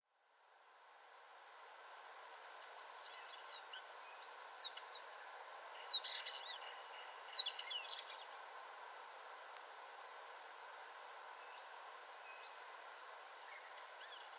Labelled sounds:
Northern Wheatear (Oenanthe oenanthe)
- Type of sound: song
- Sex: male
- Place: Landsort, Nynäshamn Municipality, Stockholms län, Sweden
- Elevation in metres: 10
- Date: 2021-05-16 01:30
- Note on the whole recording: Passive recording. Northern Wheatear singing at night. This bird was recorded singing through the night from late April and through the month of May